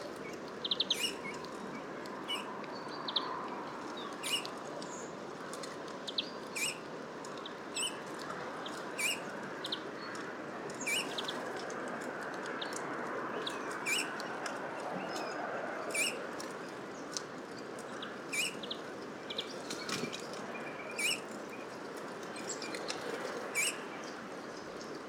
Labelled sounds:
Eurasian Bullfinch (Pyrrhula pyrrhula)
- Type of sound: call
- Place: Ireland (near Cobh), Cork, County Cork, Ireland
- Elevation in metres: 30
- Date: 2021-02-08 9:00
- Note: Melodic calls Passively-recorded with a Dodotronic Hi-Sound Stereo Parabola + Olympus LS-12 recorder, set to record throughout the day, pointing at a bird feeding station in a privately-owned garden